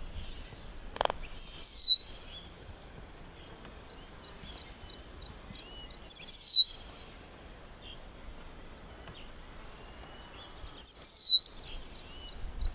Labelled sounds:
Rufous-naped Lark (Mirafra africana)
- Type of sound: call